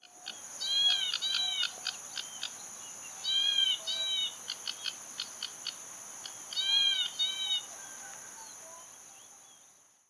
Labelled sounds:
Yellow-bellied Prinia (Prinia flaviventris)
- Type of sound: call
- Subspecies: delacouri
- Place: Nong Khamsen wetland, Vientiane Prefecture, Laos
- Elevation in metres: 170
- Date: 2020-03-29 07:30